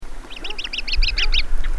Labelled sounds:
Sanderling (Calidris alba)
- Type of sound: call
- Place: Chaplin Lake, SK, Canada
- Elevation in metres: 670
- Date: 2013-05-26 16:50